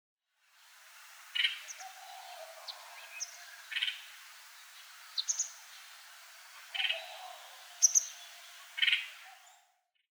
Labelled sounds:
White Wagtail (Motacilla alba)
- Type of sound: flight call
- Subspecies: leucopsis
- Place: Tianlin Community, Shanghai, China
- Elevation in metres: 10
- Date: 2021-05-31 06:30